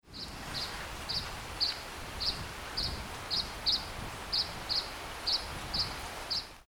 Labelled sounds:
Tree Swallow (Tachycineta bicolor)
- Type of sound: alarm call
- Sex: male
- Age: adult
- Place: Valle Vista Staging Area, Moraga, Contra Costa County, California, United States
- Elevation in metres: 150
- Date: 2021-06-08 13:30
- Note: Adult male giving this alarm call from snag while Osprey was in view. Windy. Edited with high pass filter in Audacity